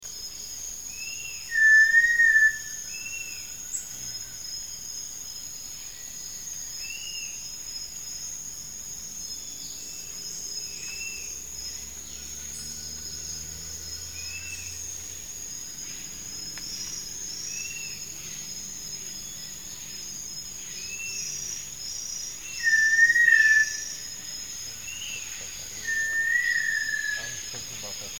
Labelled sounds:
Little Tinamou (Crypturellus soui)
- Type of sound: song
- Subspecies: harterti
- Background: Ochraceous Attila (probably)
- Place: Maldonado, Esmeraldas, Ecuador
- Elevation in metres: 50
- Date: 2006-06-01 5:25